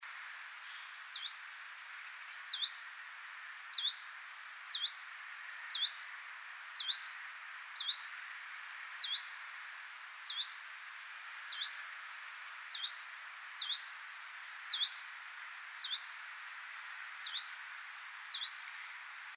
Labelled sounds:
Common Chiffchaff (Phylloscopus collybita)
- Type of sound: call
- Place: Szczecin, Szczecin, Zachodniopomorskie, Poland
- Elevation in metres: 50
- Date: 2023-09-23 09:30